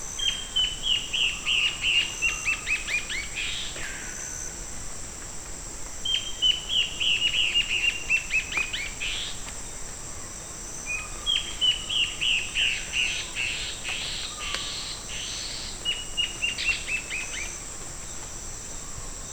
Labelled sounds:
Peruvian Warbling Antbird (Hypocnemis peruviana)
- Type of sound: song